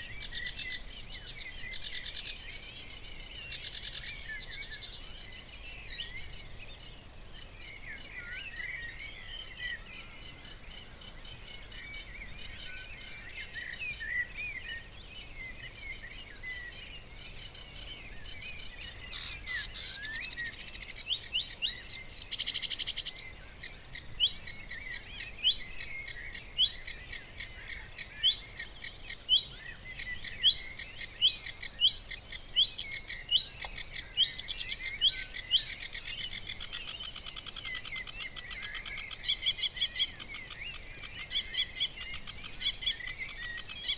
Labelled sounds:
Sedge Warbler (Acrocephalus schoenobaenus)
- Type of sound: song